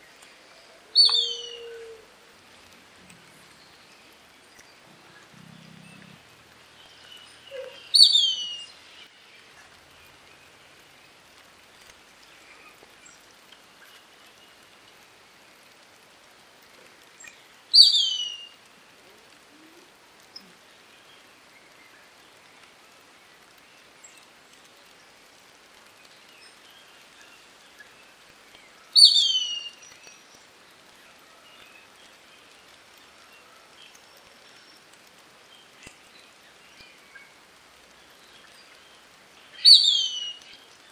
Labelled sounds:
Plumbeous Kite (Ictinia plumbea)
- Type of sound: song
- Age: adult
- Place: Reserva do Setor Sítio de Recreio Caraíbas-Goiânia, Goiás, Brazil
- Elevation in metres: 750
- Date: 2020-10-30 16:09
- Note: Áudio editado e retirado tempo entre os cantos. Em média existe 60 segundos entre cada vocalização